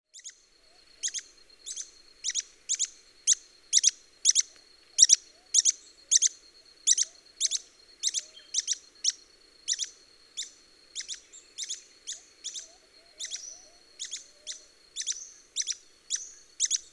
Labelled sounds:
Pallid Spinetail (Cranioleuca pallida)
- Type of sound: alarm call, call
- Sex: female, male
- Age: adult
- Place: Boa Nova, Bahia, Brazil
- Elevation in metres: 1000
- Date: 2020-07-15 08:30